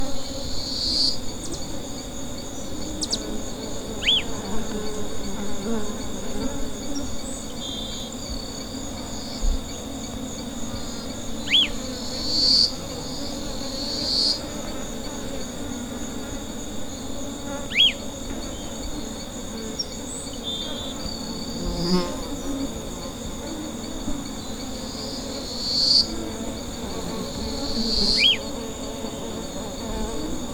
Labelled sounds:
Lesser Elaenia (Elaenia chiriquensis)
- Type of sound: song
- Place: San Lorenzo de Pampa, Beni, BO, Bolivia
- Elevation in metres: 150
- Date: 2005-12-11 16:50
- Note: Habitat: Cerrado grassland. Weather: Overcast. Perch height: ?m. Distance to observer: ?m. Id-ed by: Voice; not seen. Sex of main vocalizer: ?. Number vocalizing: 1